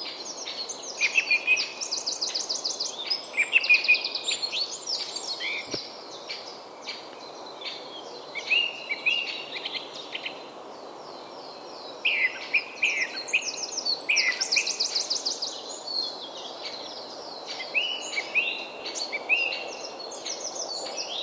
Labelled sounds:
Song Thrush (Turdus philomelos)
- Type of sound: song